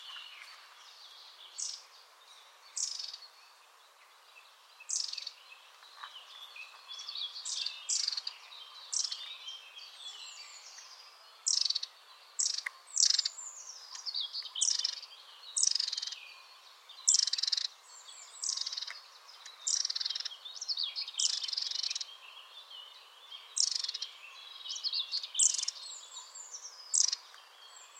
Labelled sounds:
Long-tailed Tit (Aegithalos caudatus)
- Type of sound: call
- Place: Brunehaut, Hainaut, Wallonie, Belgium
- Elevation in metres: 30
- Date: 2021-05-12 07:37